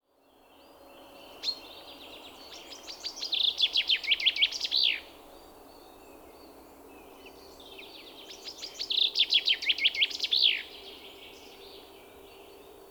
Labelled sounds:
Common Chaffinch (Fringilla coelebs)
- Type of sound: call, song
- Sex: male
- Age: adult
- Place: Knyszyn Forest (near Bobrowa), Podlaskie Voivodeship, Poland
- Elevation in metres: 140
- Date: 2024-03-26 06:30
- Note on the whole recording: habitat: temperate coniferous forest behaviour: male singing from the top of a spruce